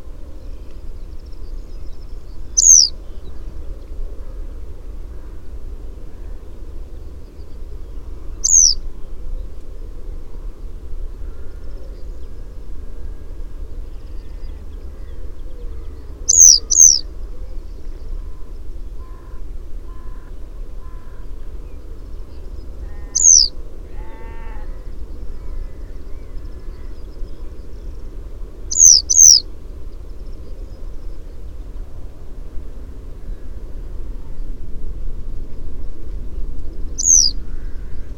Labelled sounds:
Western Yellow Wagtail (Motacilla flava)
- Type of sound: call